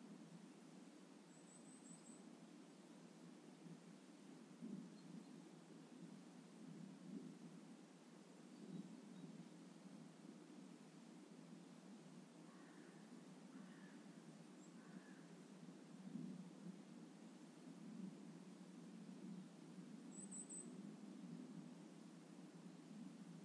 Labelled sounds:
Goldcrest (Regulus regulus)
- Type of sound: call